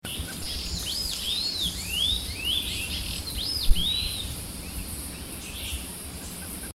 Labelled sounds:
Azure-shouldered Tanager (Thraupis cyanoptera)
- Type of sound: song
- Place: São Miguel Arcanjo, São Paulo, Brazil
- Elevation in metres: 800
- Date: 2011-12-23 07:00